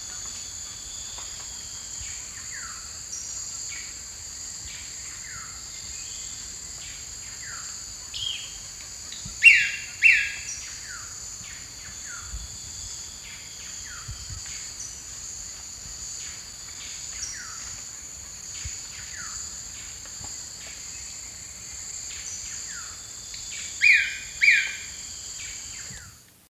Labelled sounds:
Brownish Twistwing (Cnipodectes subbrunneus)
- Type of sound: call